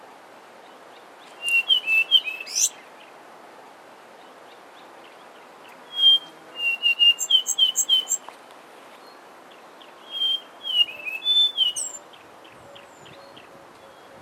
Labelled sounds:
Brown Scrub Robin (Cercotrichas signata)
- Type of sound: song
- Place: Port Alfred, Western District, Eastern Cape, South Africa
- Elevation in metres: 170
- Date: 2017-06-03 09:30
- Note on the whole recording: Bird heard calling from a thick bush near a stream in a well wooded deep valley in early winter